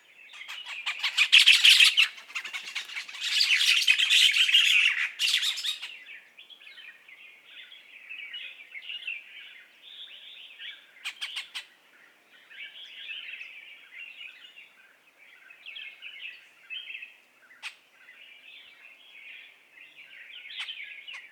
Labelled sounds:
Mauritius Bulbul (Hypsipetes olivaceus)
- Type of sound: call
- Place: Gorges View Point, Black River Gorges National Park, Savanne District, Mauritius
- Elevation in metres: 700
- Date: 2017-10-04 07:20
- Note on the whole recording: 2 birds (pair?). High-pass filtered (500Hz, 6dB)